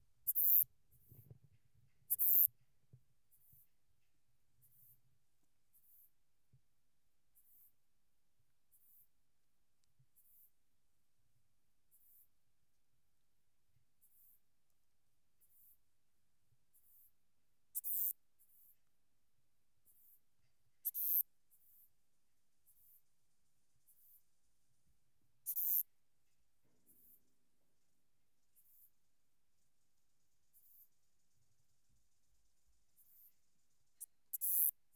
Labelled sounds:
Ephippiger diurnus
- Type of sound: calling song
- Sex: male
- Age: adult
- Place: Posbank, Netherlands
- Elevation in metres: 90
- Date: 1993-09-11
- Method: studio recording
- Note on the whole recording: m,ind.1,roep, in bak z.lamp, 18°C, setting:2,2